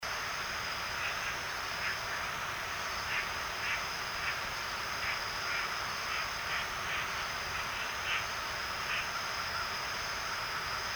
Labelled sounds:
Mato Grosso Antbird (Cercomacra melanaria)
- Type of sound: alarm call
- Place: Fazenda das Araras, Ruta Transpantaneira, Pocone, Mato Grosso, Brazil
- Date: 1992-02-18